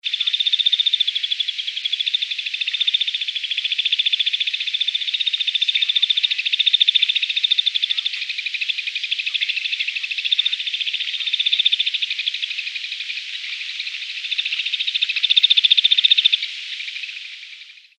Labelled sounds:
Buff-breasted Earthcreeper (Upucerthia validirostris)
- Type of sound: song
- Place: PN Lauca, XV Region, Chile
- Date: 2003-02-17